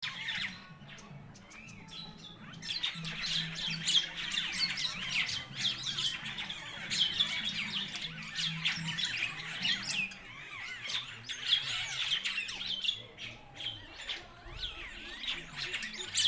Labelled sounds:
Greater Blue-eared Starling (Lamprotornis chalybaeus)
- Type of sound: call, song
- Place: Niokolo-Koba National Park, Tambacounda, Tambacounda, Senegal
- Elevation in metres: 70
- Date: 2007-02-06 17:30